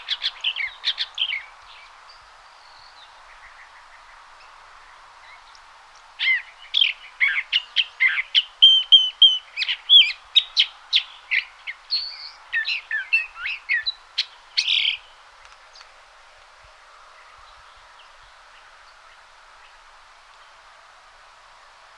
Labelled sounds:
California Thrasher (Toxostoma redivivum)
- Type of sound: song